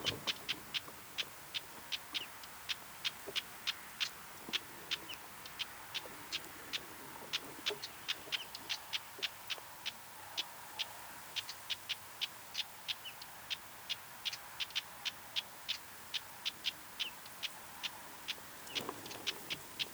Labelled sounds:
Booted Warbler (Iduna caligata)